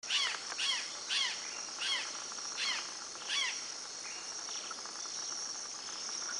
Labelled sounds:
Azure Jay (Cyanocorax caeruleus)
- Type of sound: call
- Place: Bairro do Guaraú, Peruíbe-SP, Brazil
- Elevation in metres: 0
- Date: 2008-01-31 07:40